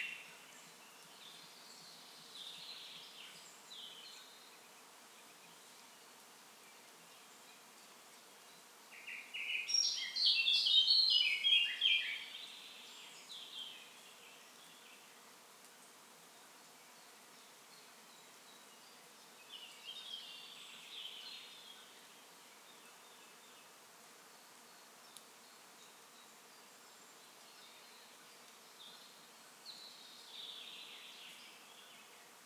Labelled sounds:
Eurasian Blackcap (Sylvia atricapilla)
- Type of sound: song